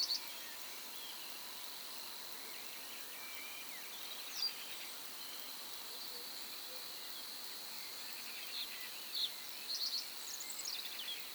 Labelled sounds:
Savi's Warbler (Locustella luscinioides)